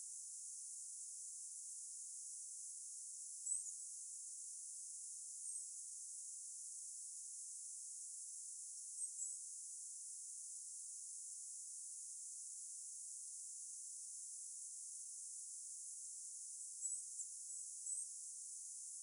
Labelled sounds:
Eurasian Treecreeper (Certhia familiaris)
- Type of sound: call